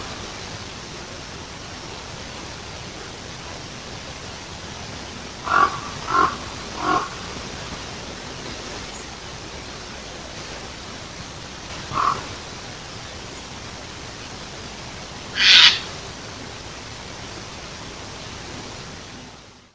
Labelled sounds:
Northern Raven (Corvus corax)
- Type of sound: call